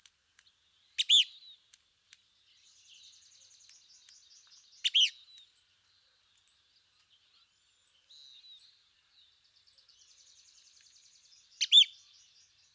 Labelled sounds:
Cassin's Kingbird (Tyrannus vociferans)
- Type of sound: call
- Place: San Pablo Etla, Oaxaca, Mexico
- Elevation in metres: 1700
- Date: 2021-04-23 08:00